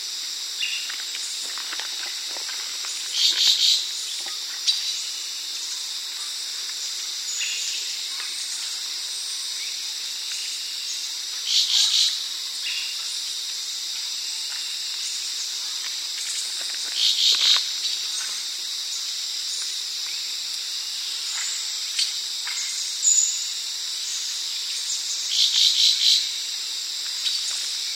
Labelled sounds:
Golden-sided Euphonia (Euphonia cayennensis)
- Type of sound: song